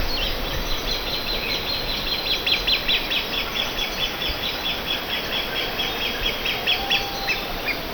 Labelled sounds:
Crowned Hornbill (Lophoceros alboterminatus)
- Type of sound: call
- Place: Pemba North, Ngezi Forest edge, Tanzania
- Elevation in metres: 35
- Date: 2021-01-17 07:17